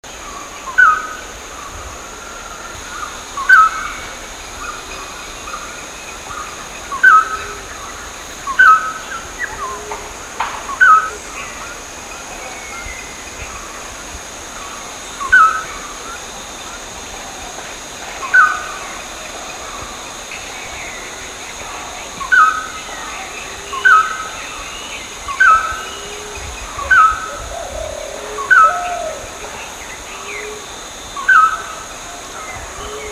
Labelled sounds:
Yellow-fronted Barbet (Psilopogon flavifrons)
- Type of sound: song
- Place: Kudawa area, Sri Lanka
- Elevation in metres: 200
- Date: 2007-03-05 11:00
- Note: One high up in tree between Blue Magpie Lodge and Kudawa